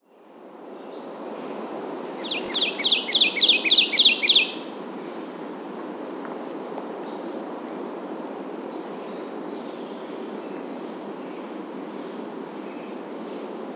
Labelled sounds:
Kentucky Warbler (Geothlypis formosa)
- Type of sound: song
- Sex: male
- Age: adult
- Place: Atascadero, Cerro Alto Campground, San Luis Obispo County, California, United States
- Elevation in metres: 300
- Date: 2020-05-29 17:42
- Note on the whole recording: Mixed Oak riparian habitat. Rare for California, this bird was singing from varied heights (up in the canopy, on branch close to tree about 3 meters from ground, and from the ground while foraging in deep cover). He stay out of sight until a fellow birder played a recording to draw him in. (Sennheiser ME62 omni mic, 24 inch Roché parabola, Marantz PMD 661)